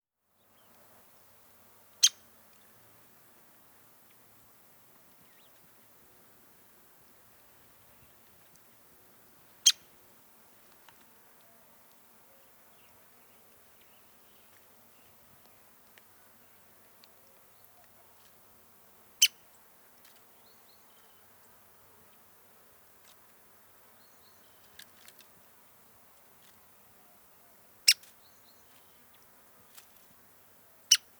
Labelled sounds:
Ladder-backed Woodpecker (Dryobates scalaris)